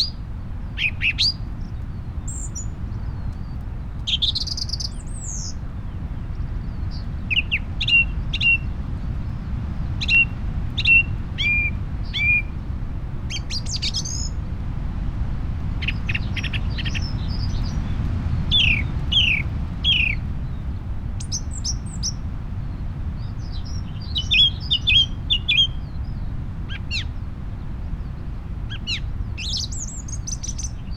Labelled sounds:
Song Thrush (Turdus philomelos)
- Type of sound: song